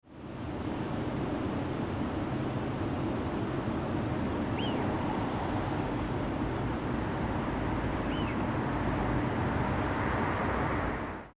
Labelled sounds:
Eurasian Wigeon (Mareca penelope)
- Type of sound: flight call, nocturnal flight call
- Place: Loo, Jõelähtme Parish, Harju maakond, Estonia
- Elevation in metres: 40
- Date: 2019-10-14 21:26